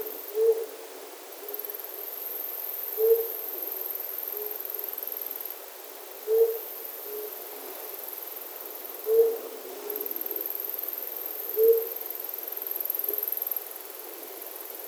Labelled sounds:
Flammulated Owl (Psiloscops flammeolus)
- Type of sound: call